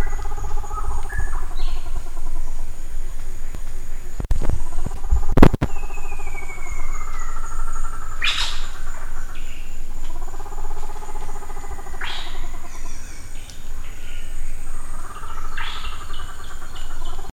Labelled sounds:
Germain's Peacock-Pheasant (Polyplectron germaini)
- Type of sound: call